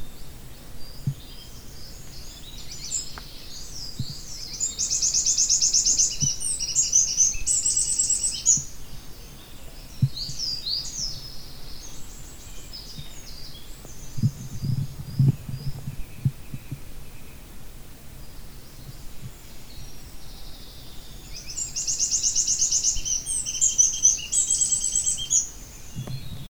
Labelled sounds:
Eurasian Wren (Troglodytes troglodytes)
- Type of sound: song